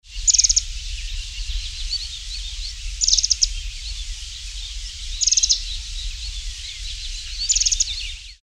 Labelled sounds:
White-crested Tyrannulet (Serpophaga subcristata)
- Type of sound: song
- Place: Villa General Belgrano, Cordoba, Argentina
- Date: 2002-12-29